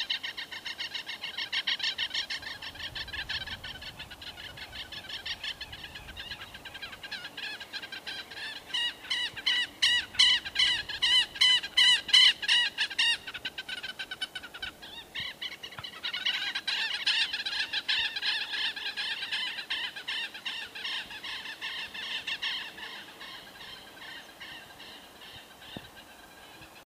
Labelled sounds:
Southern Lapwing (Vanellus chilensis)
- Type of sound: call